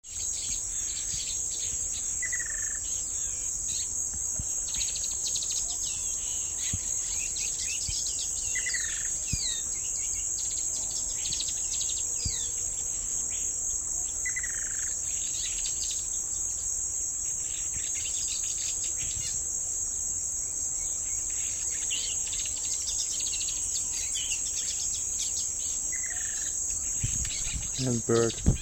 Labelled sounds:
Black-and-white Antbird (Myrmochanes hemileucus)
- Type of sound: song
- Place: Sani lodge, Napo, Ecuador
- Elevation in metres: 200
- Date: 2006-11-28 7:00